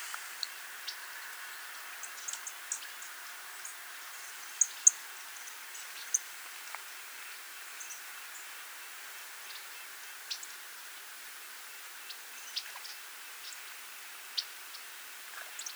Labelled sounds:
Dark-eyed Junco (Junco hyemalis)